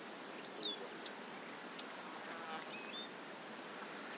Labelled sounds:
Eurasian Siskin (Spinus spinus)
- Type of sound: flight call
- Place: Kortrijk, West-Vlaanderen, Vlaanderen, Belgium
- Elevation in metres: 50
- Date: 2019-10-14 12:00